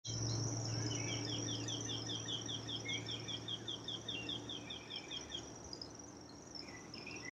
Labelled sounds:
Eurasian Wryneck (Jynx torquilla)
- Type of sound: song
- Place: Gudo, Bellinzona, Ticino, Switzerland
- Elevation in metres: 200
- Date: 2017-05-05 09:30